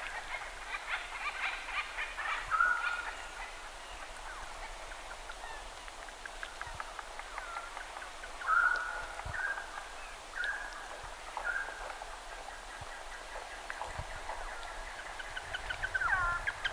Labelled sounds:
Mountain Quail (Oreortyx pictus)
- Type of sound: song